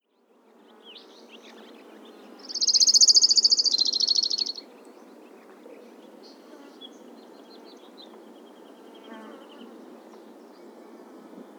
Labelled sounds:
Orange-crowned Warbler (Leiothlypis celata)
- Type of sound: song
- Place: Los Osos, Montana de Oro State Park, Coon Creek Trail, California, United States
- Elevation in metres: 50
- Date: 2020-05-21 9:16